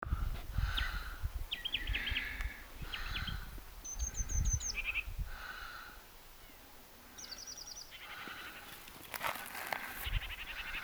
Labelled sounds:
Ashy Tit (Melaniparus cinerascens)
- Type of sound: call
- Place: Praalhoek, Bloemfontein, Free State, South Africa
- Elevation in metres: 1400
- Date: 2019-09-27 09:00